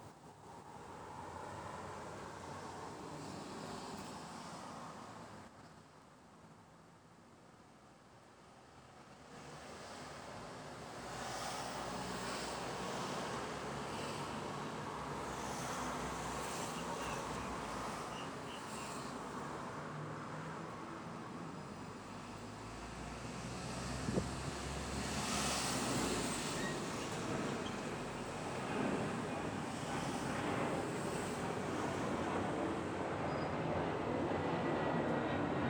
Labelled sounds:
Common Myna (Acridotheres tristis)
- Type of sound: song